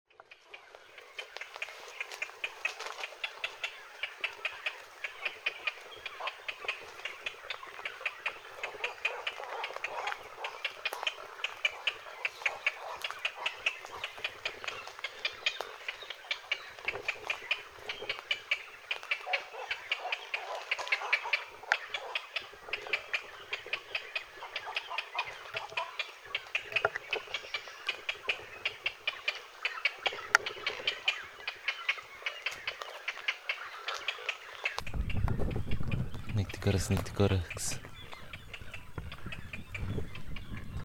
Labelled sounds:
Black-crowned Night Heron (Nycticorax nycticorax)
- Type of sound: call
- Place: Metapán, Municipio de Metapán, Santa Ana, El Salvador
- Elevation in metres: 460
- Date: 2015-08-30 11:00
- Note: In a nesting colony, apparently a juvenil still in the nest. Amplified recording